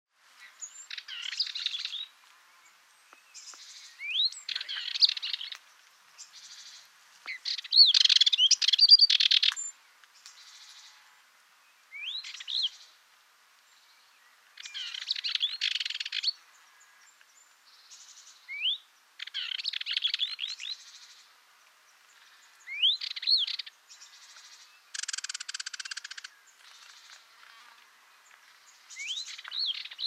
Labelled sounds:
Dartford Warbler (Curruca undata)
- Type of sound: song
- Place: São Lourenço, Setúbal, Setúbal, Portugal
- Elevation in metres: 320
- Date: 2018-05-02 17:00